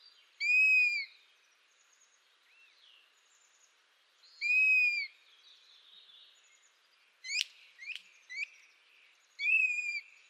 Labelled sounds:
Dusky-capped Flycatcher (Myiarchus tuberculifer)
- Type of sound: call